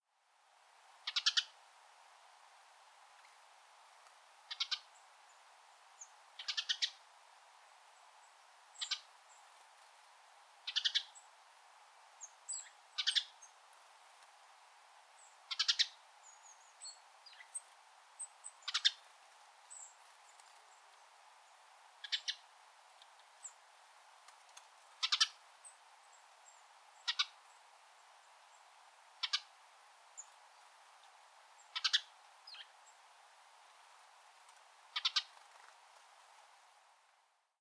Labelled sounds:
Eurasian Tree Sparrow (Passer montanus)
- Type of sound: call
- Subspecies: montanus
- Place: Järveküla, Tarvastu Parish, Viljandi County, Estonia
- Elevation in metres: 50
- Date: 2021-01-01 10:00
- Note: Chekedek-calls. HPF NR